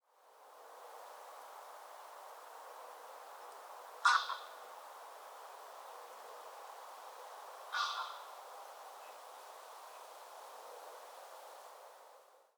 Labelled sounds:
Greylag Goose (Anser anser)
- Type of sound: nocturnal flight call
- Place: Bennebroek, Bloemendaal, Noord-Holland, Netherlands
- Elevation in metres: 0
- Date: 2024-03-02 22:45
- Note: highpass+noise reduction